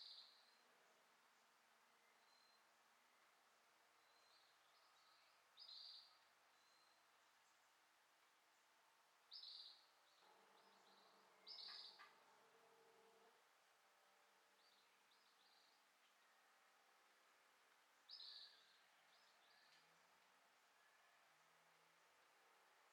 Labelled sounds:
Tropical Kingbird (Tyrannus melancholicus)
- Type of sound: Dawn song